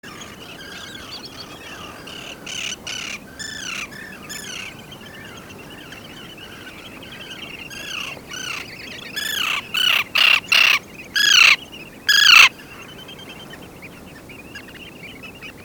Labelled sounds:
Common Tern (Sterna hirundo)
- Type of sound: call
- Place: Novocheboksarsk, gorod Novocheboksarsk, Chuvashia, Russian Federation
- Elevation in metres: 80
- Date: 2014-08-10 08:30